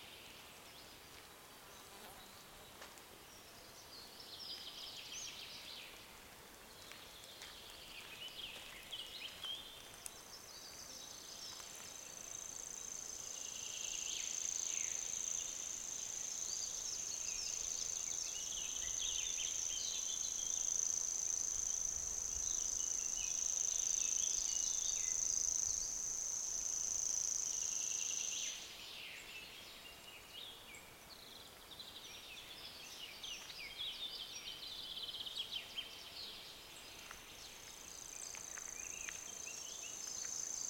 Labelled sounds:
Common Grasshopper Warbler (Locustella naevia)
- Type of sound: song